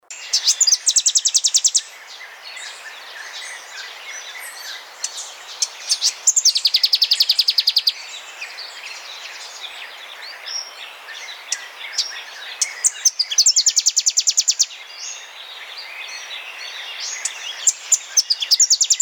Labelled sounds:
Variable Sunbird (Cinnyris venustus)
- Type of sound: song
- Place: Spring Valley, Nairobi, Kenya
- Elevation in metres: 1700
- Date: 1998-09-30 07:10